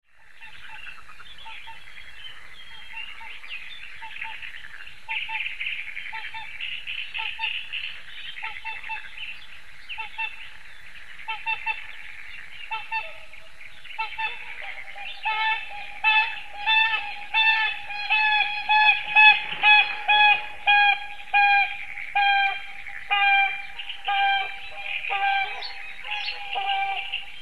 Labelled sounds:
Whooper Swan (Cygnus cygnus)
- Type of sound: call
- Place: Pūre parish, Tukums Municipality, Latvia
- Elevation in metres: 50
- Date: 2016-05-21 02:23
- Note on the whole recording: Recorded fom webcam Bittern (Lielais dumpis), Pūres pagasts, Tukuma novads, Latvia